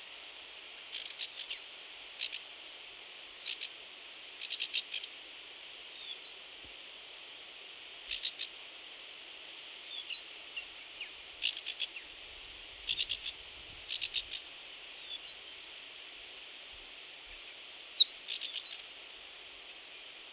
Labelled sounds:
Speckled Warbler (Pyrrholaemus sagittatus)